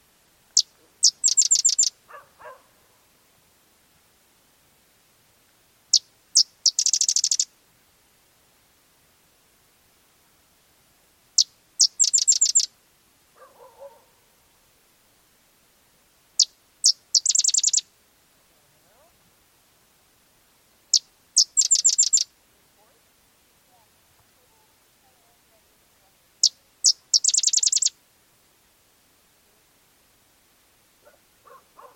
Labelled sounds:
Sedge Wren (Cistothorus stellaris)
- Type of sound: song
- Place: Invermay No. 305 (near Invermay), Division No. 9, Saskatchewan, Canada
- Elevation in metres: 550
- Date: 2013-06-06 00:02
- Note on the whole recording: Same individual as XC137654 Modifications: None